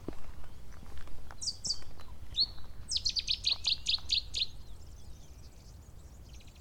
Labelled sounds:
Cetti's Warbler (Cettia cetti)
- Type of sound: song
- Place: Alt Camp (near El Pla de Santa Maria), Tarragona, Catalunya, Spain
- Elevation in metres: 320
- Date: 2021-04-01 10:30